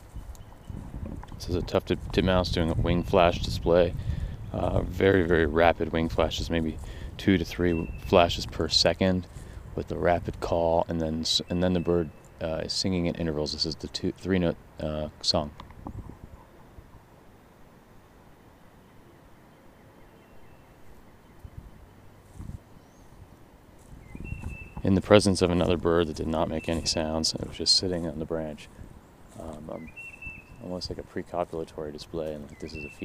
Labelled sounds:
Tufted Titmouse (Baeolophus bicolor)